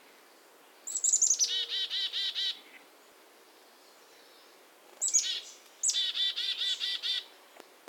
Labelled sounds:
Black-capped Chickadee (Poecile atricapillus)
- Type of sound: Call
- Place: Manomet Bird Observatory, Manomet, Plymouth County, Massachusetts, United States
- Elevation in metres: 20
- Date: 2010-05-21
- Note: An angrier scold call in response to hearing itself played back